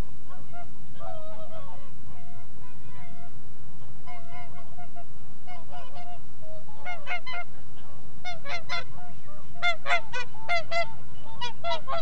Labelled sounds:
Whooper Swan (Cygnus cygnus)
- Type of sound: nocturnal flight call